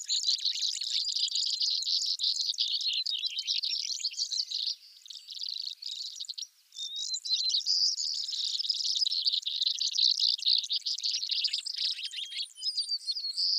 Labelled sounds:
Brewer's Sparrow (Spizella breweri)